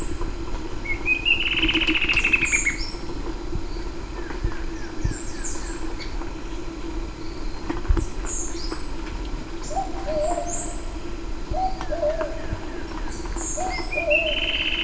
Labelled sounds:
'Inambari-Tambopata' Antwren (Herpsilochmus sp)
- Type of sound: song
- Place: Porompata Area, Puno, Peru
- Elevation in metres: 1690
- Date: 2011-05-28 08:35
- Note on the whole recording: Male after playback of H. motacilloides. Moving in canopy of montane forest 5-8 m. above ground, with large mixed flock. Probably same individual as other cuts from same day and site